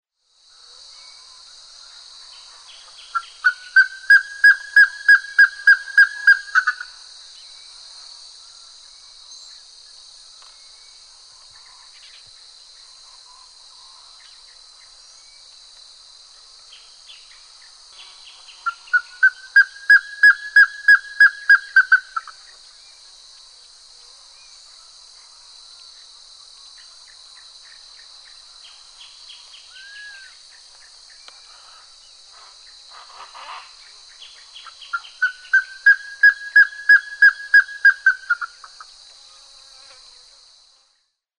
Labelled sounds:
Plumbeous Ibis (Theristicus caerulescens)
- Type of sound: call
- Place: Pantanal, Pixaim area, Mato Grosso, Brazil
- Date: 2005-08-01 08:15
- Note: ID certainty 100%. (Archiv. tape 379 side A track 33 seq. A)